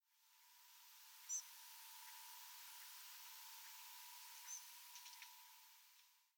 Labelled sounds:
Spotted Flycatcher (Muscicapa striata)
- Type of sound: nocturnal flight call
- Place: Cassen, Landes, Nouvelle-Aquitaine, France
- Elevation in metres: 50
- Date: 2020-08-05 01:44
- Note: high pass filter (2000 Hz, 12db), amplification +15db, fade in fade out